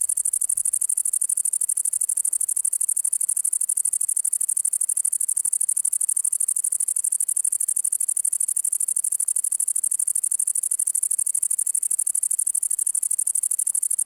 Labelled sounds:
Great Green Bush-cricket (Tettigonia viridissima)
- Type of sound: calling song
- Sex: male
- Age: adult
- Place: San Pietro in Casale, Città Metropolitana di Bologna, Emilia-Romagna, Italy
- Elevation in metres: 10
- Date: 2007-06-13 22:00